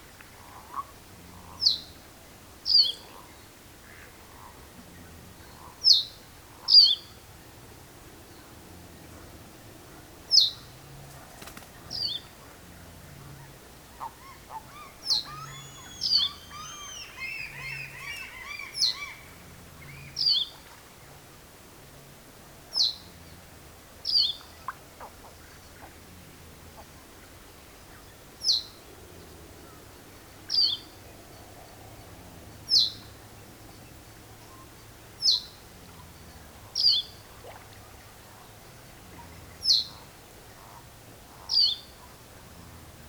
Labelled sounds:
Common Reed Bunting (Emberiza schoeniclus)